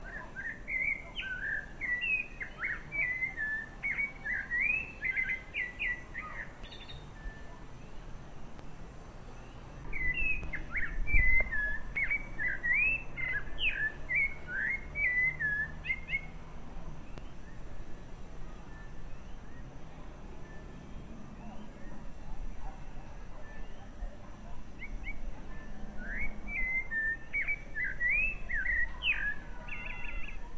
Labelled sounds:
Clay-colored Thrush (Turdus grayi)
- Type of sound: song
- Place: Minatitlán, Minatitlán, Veracruz, Mexico
- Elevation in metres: 30
- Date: 2015-06-03 19:30
- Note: sennheiser ME66